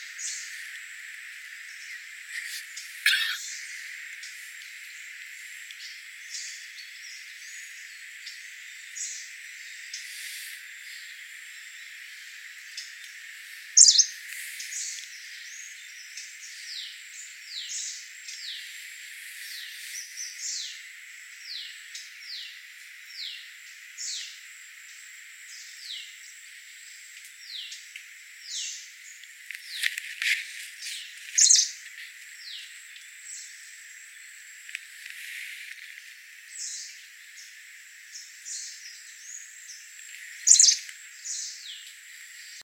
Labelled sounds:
Green Warbler (Phylloscopus nitidus)
- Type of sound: call